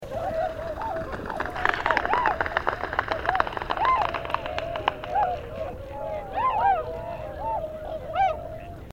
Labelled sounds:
Tundra Swan (Cygnus columbianus)
- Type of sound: call
- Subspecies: columbianus
- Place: Ridgefield National Wildlife Refuge, Clark Co., Washington, United States
- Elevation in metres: 20
- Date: 2011-12-23 15:00
- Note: natural vocalization; wing noise from a bird landing and calls from many other individuals in the background